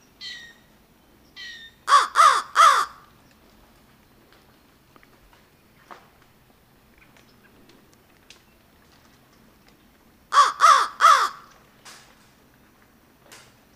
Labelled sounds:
American Crow (Corvus brachyrhynchos)
- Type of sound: call